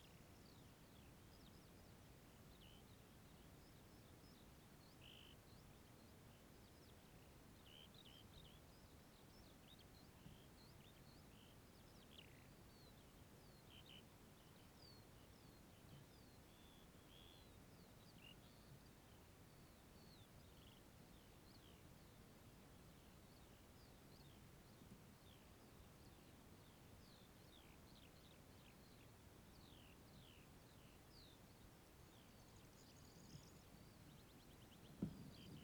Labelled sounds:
Eurasian Skylark (Alauda arvensis)
- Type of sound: song